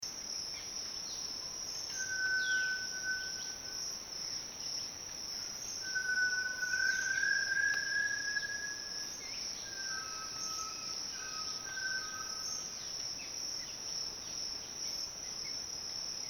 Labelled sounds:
Variegated Tinamou (Crypturellus variegatus)
- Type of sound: song
- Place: Carauari, State of Amazonas, Brazil
- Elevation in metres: 90
- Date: 2015-07-28 07:30